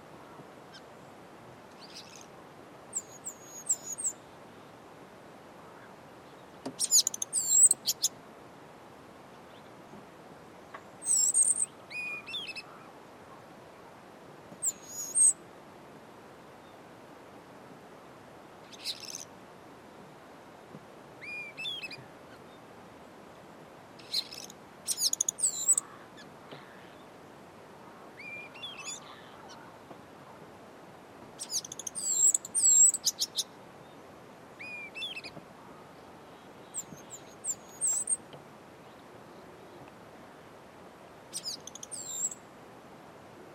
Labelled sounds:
Fiscal Flycatcher (Melaenornis silens)